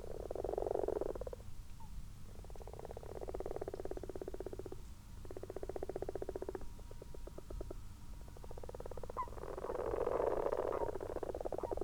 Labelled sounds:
Common Frog (Rana temporaria)
- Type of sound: advertisement call